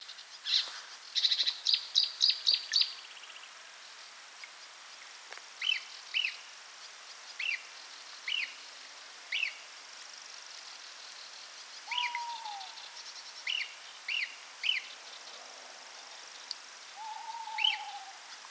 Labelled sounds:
Marsh Warbler (Acrocephalus palustris)
- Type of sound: song
- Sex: male
- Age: adult
- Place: Heby Municipality, Uppsala County, Sweden
- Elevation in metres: 40
- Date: 2022-06-24 23:30